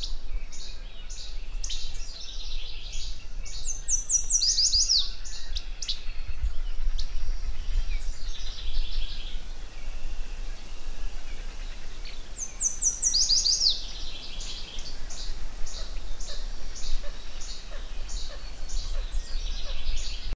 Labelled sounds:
American Yellow Warbler (Setophaga aestiva)
- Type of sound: song